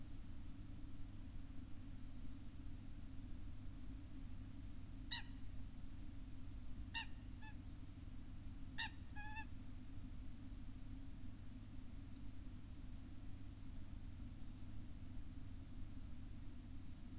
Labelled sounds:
Eurasian Coot (Fulica atra)
- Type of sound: nocturnal flight call
- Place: Soest, Soest, Utrecht, Netherlands
- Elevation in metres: 10
- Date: 2022-03-25 03:30